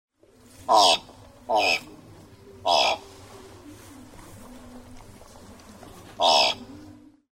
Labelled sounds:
Thick-billed Raven (Corvus crassirostris)
- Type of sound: call
- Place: Katcha camp area, Harenna Forest, Ethiopia
- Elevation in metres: 2400
- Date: 2011-02-06 10:20
- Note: Same bird as XC83674